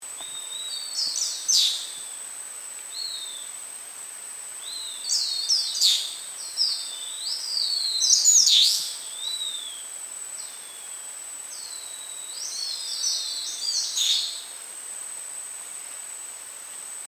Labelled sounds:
Red-headed Manakin (Ceratopipra rubrocapilla)
- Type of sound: call, song, lek
- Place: Cristalino Jungle Lodge, Torre 1, Alta Floresta, State of Mato Grosso, Brazil
- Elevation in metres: 260
- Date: 2018-11-08 10:00